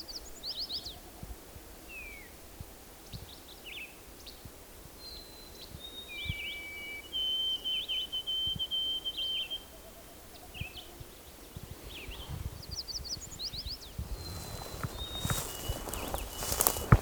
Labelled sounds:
White-throated Sparrow (Zonotrichia albicollis)
- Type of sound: song